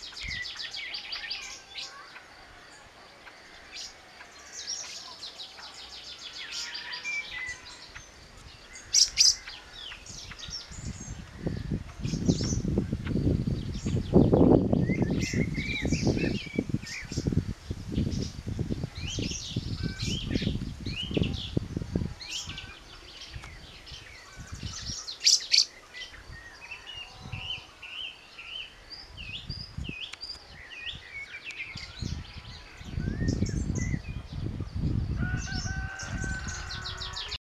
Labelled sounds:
Fieldfare (Turdus pilaris)
- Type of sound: call